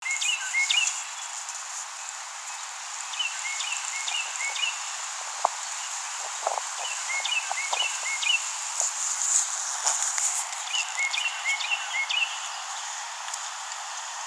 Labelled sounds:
Carolina Wren (Thryothorus ludovicianus)
- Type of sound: song
- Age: adult
- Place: Ella Sharp Park, Jackson City, Jackson County, Michigan, United States
- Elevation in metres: 280
- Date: 2024-03-12 13:00
- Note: Recorded with Samsung Galaxy S20 phone using the Merlin app; edited and amplified with Audacity